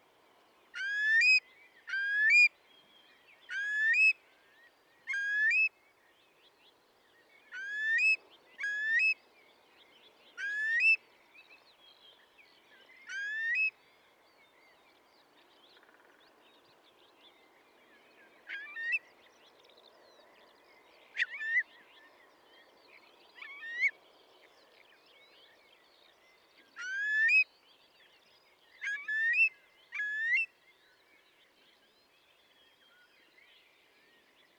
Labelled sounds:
Eurasian Curlew (Numenius arquata)
- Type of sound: call